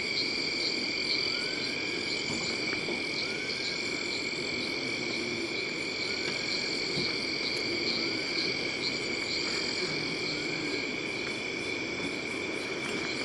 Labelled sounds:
Greater Sooty Owl (Tyto tenebricosa)
- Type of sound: song